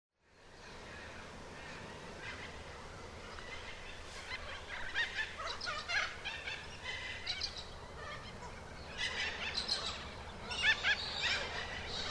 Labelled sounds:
Long-billed Corella (Cacatua tenuirostris)
- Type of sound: call
- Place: Bells Swamp, Victoria, Australia
- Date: 2023-10-14 12:00